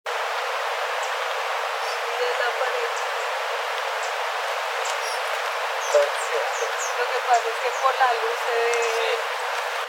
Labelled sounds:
Black-capped Tanager (Stilpnia heinei)
- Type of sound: song
- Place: Silvania, Vereda El Granado, Colombia
- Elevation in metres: 2200
- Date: 2012-01-20 10:00